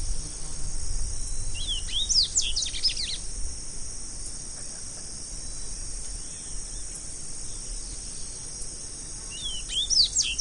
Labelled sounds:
Double-collared Seedeater (Sporophila caerulescens)
- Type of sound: song